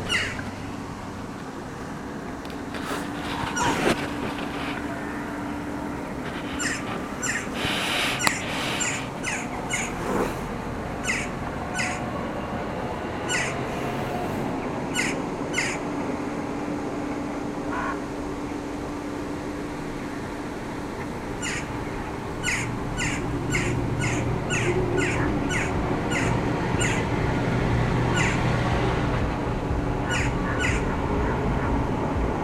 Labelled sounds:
Western Jackdaw (Coloeus monedula)
- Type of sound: begging call